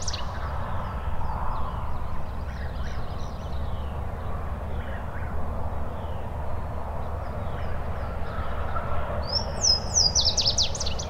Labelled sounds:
Louisiana Waterthrush (Parkesia motacilla)
- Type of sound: song